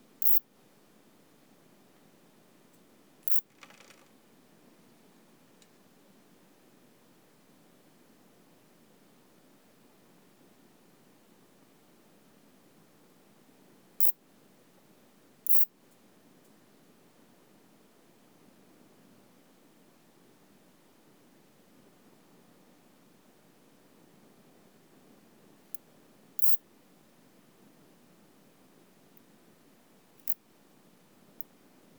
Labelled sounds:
Pseudosubria bispinosa